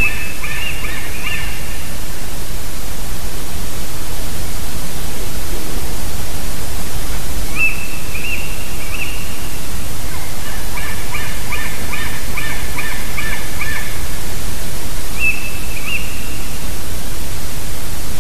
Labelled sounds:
White-tailed Eagle (Haliaeetus albicilla)